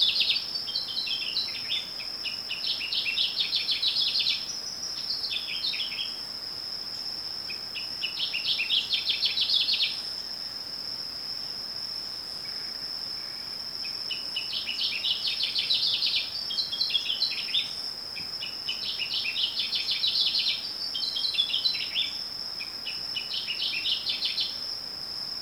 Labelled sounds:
Two-banded Warbler (Myiothlypis bivittata)
- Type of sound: duet